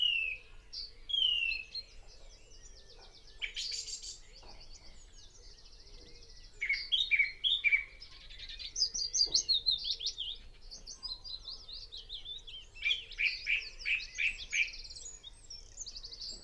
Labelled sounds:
Willow Warbler (Phylloscopus trochilus)
- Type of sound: call, song
- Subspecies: trochilus
- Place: Ryedale District, (near West Lutton), North Yorkshire, England, United Kingdom
- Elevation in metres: 100
- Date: 2020-04-16 06:10